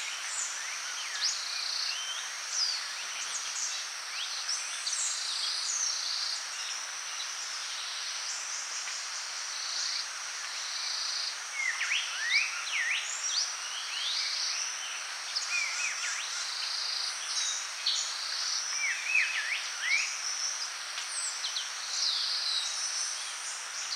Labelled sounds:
Yellow-bellied Whistler (Pachycephala philippinensis)
- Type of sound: song